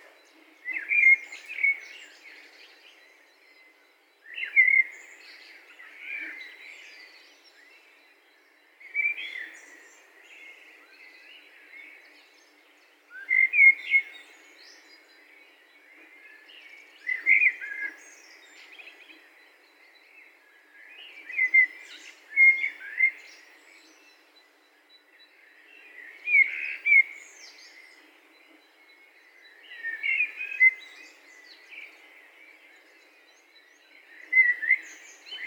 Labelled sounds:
Common Blackbird (Turdus merula)
- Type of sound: song